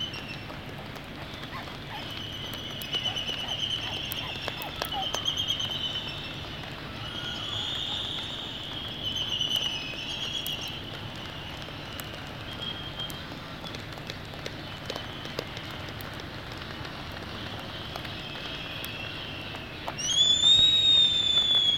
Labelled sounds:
Laysan Albatross (Phoebastria immutabilis)